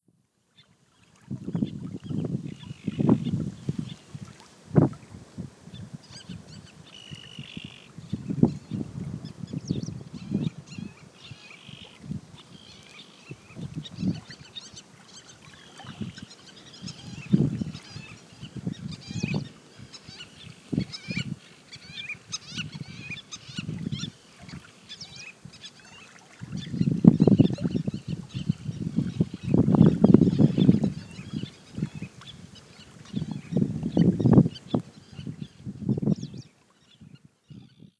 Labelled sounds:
White-tailed Lapwing (Vanellus leucurus)
- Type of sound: call
- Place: Kyzyltepa District, Navoiy Province, Uzbekistan
- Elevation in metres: 220
- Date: 2015-05-21 14:30